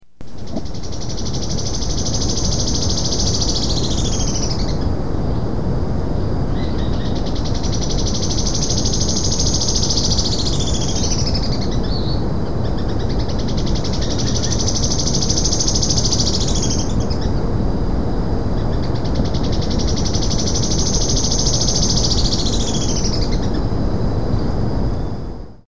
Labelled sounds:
Sharp-tailed Streamcreeper (Lochmias nematura)
- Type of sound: song
- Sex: male
- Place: Araçoiaba da Serra, São Paulo State, Brazil
- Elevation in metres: 600
- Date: 1995-05-01 09:00